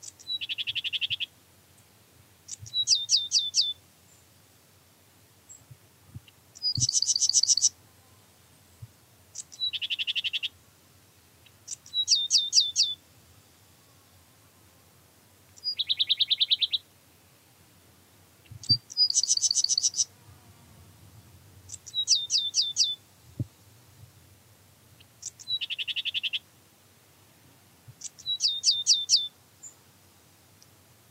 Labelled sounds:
Grass Wren (Cistothorus platensis)
- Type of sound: song